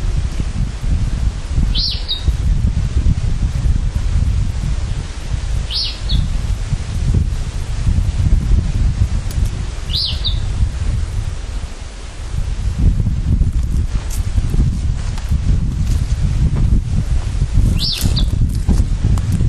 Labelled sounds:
Micronesian Myzomela (Myzomela rubratra)
- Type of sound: song